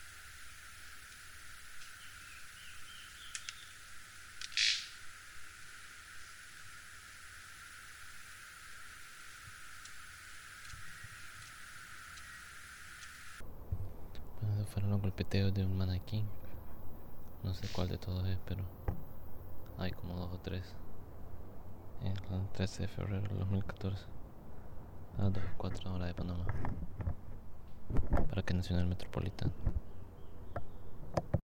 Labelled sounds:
Golden-collared Manakin (Manacus vitellinus)
- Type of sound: drumming